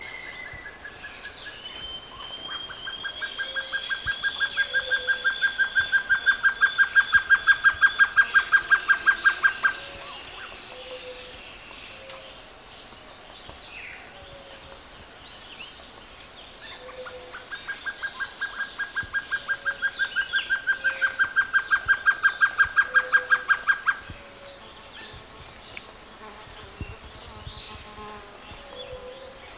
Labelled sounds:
Guianan Trogon (Trogon violaceus)
- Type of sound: song
- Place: Caño Colorado, Monagas, Venezuela
- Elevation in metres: 0
- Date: 1994-03-05
- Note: ID certainty 100%. (Archiv. tape 8 side A track 13 seq. B)